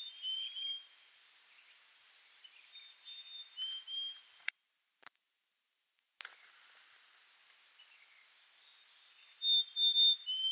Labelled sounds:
Mountain Chickadee (Poecile gambeli)